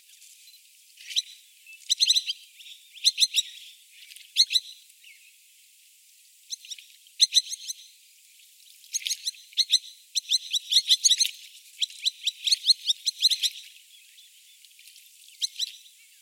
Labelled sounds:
Madagascar Pratincole (Glareola ocularis)
- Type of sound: call, flight call
- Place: Antsalova, Mahajanga, Madagascar
- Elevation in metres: 40
- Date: 2015-11-18 08:30